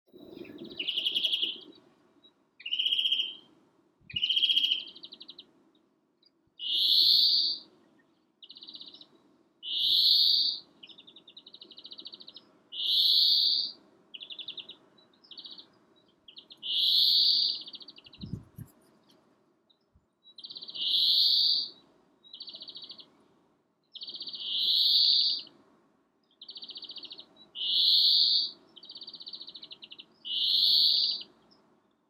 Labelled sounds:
European Greenfinch (Chloris chloris)
- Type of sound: song
- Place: Domeikavos seniūnija (near Šakiai), Kauno rajono savivaldybė, Kauno apskritis, Lithuania
- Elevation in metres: 70
- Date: 2021-04-25 04:30
- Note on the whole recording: Cant recognise this bird, please help, thanks!